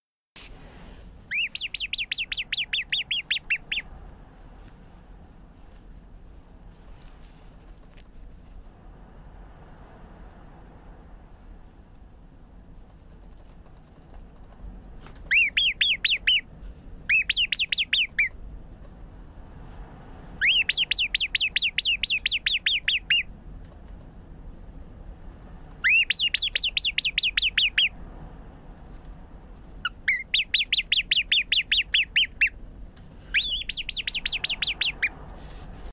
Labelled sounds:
Wilson's Storm Petrel (Oceanites oceanicus)
- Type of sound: alarm call, call
- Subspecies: chilensis
- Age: adult
- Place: Frente Isla de los Estados, Argentina
- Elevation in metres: 0
- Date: 2024-03-14 10:00
- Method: in the hand
- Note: bird found on ship deck. Could have landed on the ship anytime during last night (from Cap Horn to Isla de Los Estados)